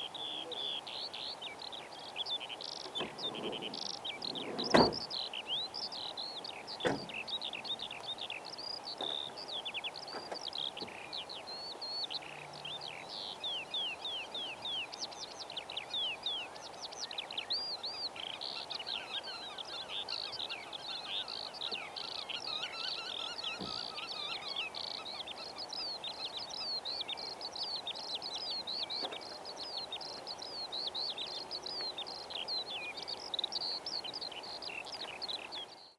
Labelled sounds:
Eurasian Skylark (Alauda arvensis)
- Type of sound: song